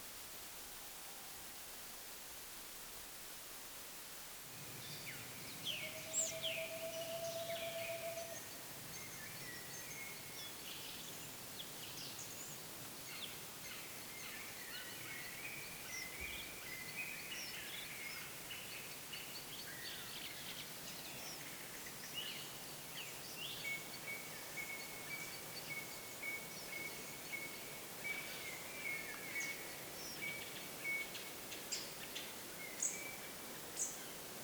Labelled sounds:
Boreal Owl (Aegolius funereus)